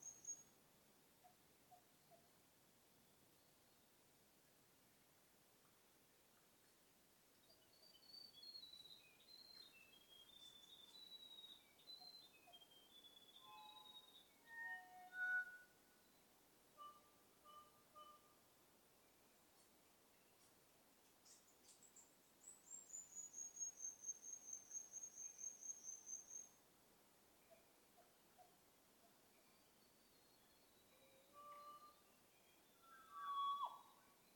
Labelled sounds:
North Island Kokako (Callaeas wilsoni)
- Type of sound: song